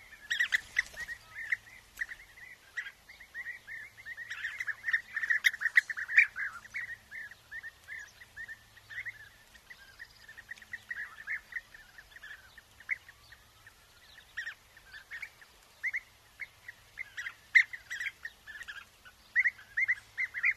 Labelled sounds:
European Bee-eater (Merops apiaster)